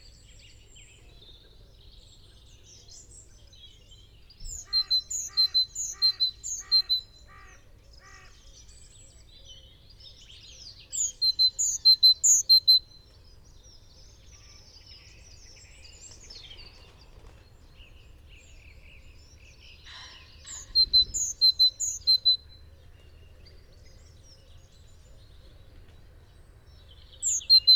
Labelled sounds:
Great Tit (Parus major)
- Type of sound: song